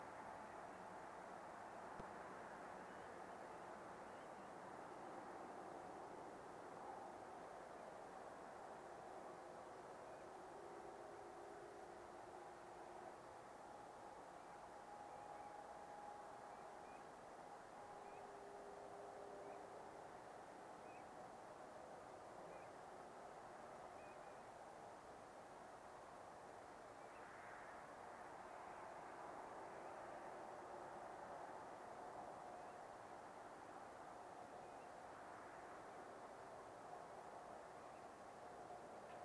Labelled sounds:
Common Ringed Plover (Charadrius hiaticula)
- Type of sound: nocturnal flight call
- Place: Bamberg (near Bischberg), Oberfranken, Bayern, Germany
- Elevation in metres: 240
- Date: 2021-09-01 23:55